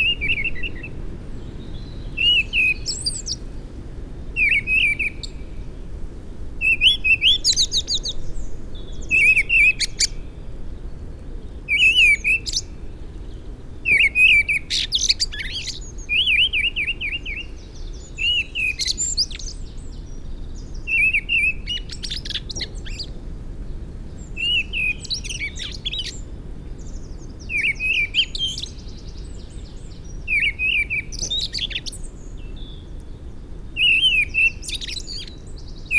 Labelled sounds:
Mistle Thrush (Turdus viscivorus)
- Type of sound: song